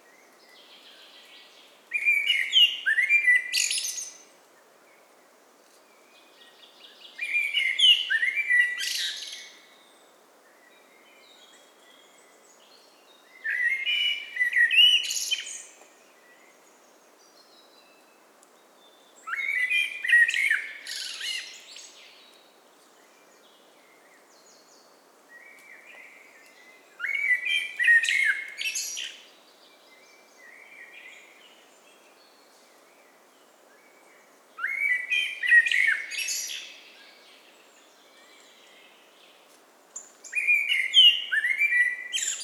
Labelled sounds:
Common Blackbird (Turdus merula)
- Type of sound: song